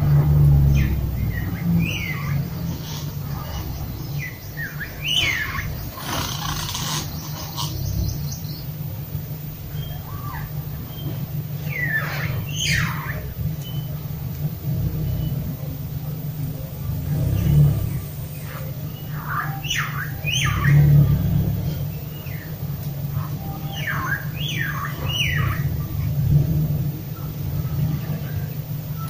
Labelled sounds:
Satin Bowerbird (Ptilonorhynchus violaceus)
- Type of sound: song